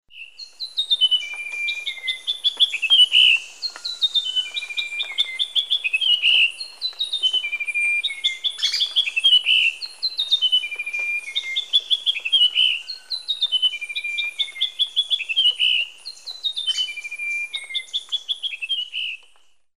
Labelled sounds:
Russet-crowned Warbler (Myiothlypis coronata)
- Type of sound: duet
- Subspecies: elata
- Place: Pichincha: Tandayapa ridge 3 km SSW Tandayapa, Ecuador
- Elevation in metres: 2300